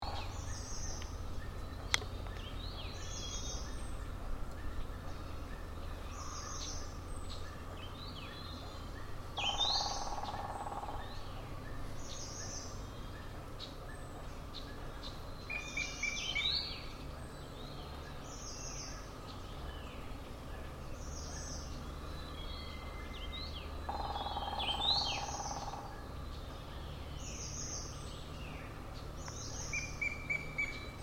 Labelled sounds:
Grey-headed Woodpecker (Picus canus)
- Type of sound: drumming, song
- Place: Heping District, Taichung City, Taiwan
- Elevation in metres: 2200
- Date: 2017-05-09 06:30